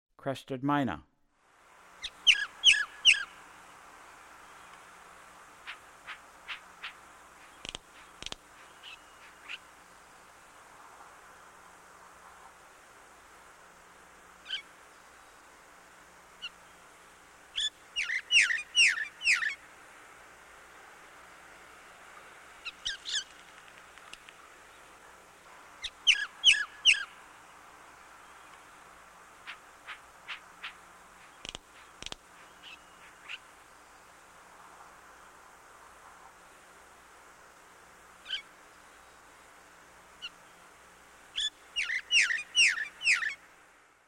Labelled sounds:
Crested Myna (Acridotheres cristatellus)
- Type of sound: call, song
- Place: West Blvd @ w 41 Ave (near Vancouver), Metro Vancouver, British Columbia, Canada
- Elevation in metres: 70
- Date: 1984-03-11 07:30
- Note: /Users/peterward/Desktop/Sony ECM19B mic, 18 in parabola with Marantz cassette deck.pdf This bird was introduced in Vancouver more than a century ago, and then went extinct